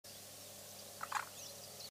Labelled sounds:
Common Moorhen (Gallinula chloropus)
- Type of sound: call
- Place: brazo del este, sevilla, andalucía, Spain
- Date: 2016-01-22